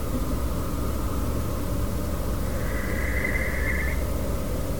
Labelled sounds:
Western Barn Owl (Tyto alba)
- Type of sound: nocturnal flight call
- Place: Home, Highland Council, Scotland, United Kingdom
- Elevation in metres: 70
- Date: 2020-05-20 00:30